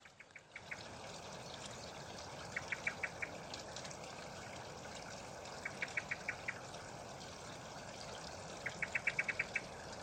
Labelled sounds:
Common Blackbird (Turdus merula)
- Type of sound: alarm call
- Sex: male
- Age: adult
- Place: Stockholm, Stockholm Municipality, Stockholms län, Sweden
- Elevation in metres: 10
- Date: 2023-03-01 06:00